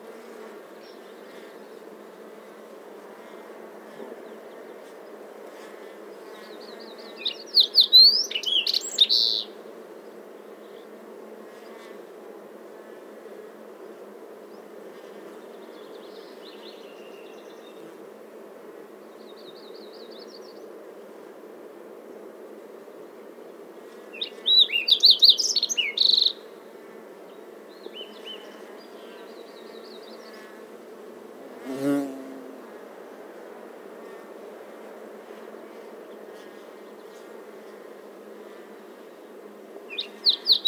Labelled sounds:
Thick-billed Fox Sparrow (Passerella megarhyncha)
- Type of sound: song